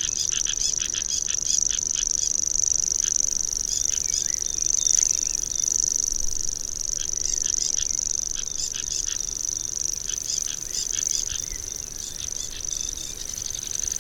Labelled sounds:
Sedge Warbler (Acrocephalus schoenobaenus)
- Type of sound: song